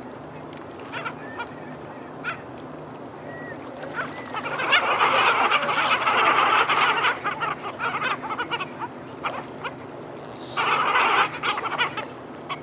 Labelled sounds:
Black Skimmer (Rynchops niger)
- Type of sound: flight call